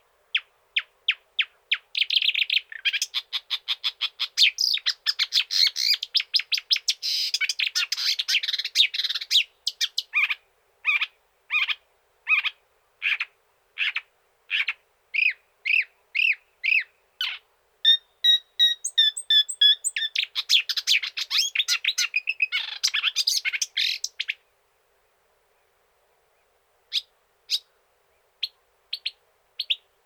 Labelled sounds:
Marsh Warbler (Acrocephalus palustris)
- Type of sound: song